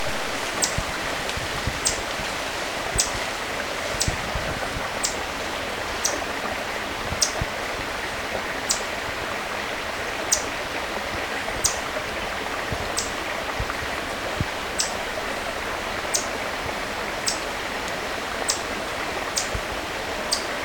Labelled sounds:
Outcrop Sabrewing (Campylopterus calcirupicola)
- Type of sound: call
- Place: Lapa Grande State Park, Montes Claros, Minas Gerais, Brazil
- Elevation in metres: 850
- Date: 2018-11-28 12:30
- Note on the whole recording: One bird calling near an unoccupied nest, about 5m above a stream